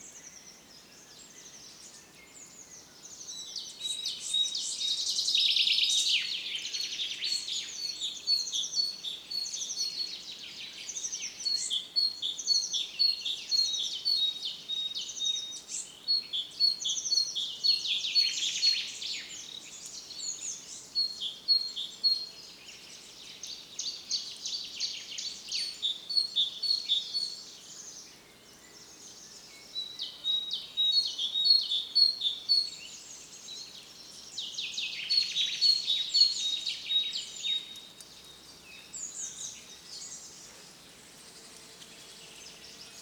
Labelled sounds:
Great Tit (Parus major)
- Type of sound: song